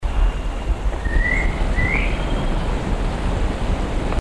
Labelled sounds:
Santa Marta Antpitta (Grallaria bangsi)
- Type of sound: song
- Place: Los Refugios, Vereda San Lorenzo, Santa Marta, Magdalena, Colombia
- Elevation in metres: 1900
- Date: 2000-11-02